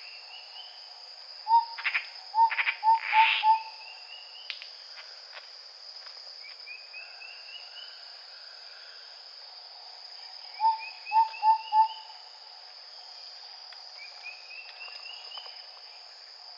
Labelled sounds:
Fluffy-backed Tit-Babbler (Macronus ptilosus)